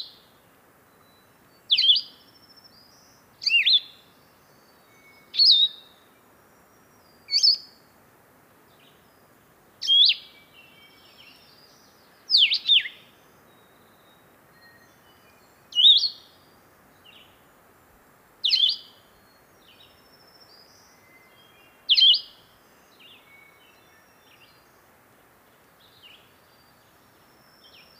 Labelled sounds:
Blue-headed Vireo (Vireo solitarius)
- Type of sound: song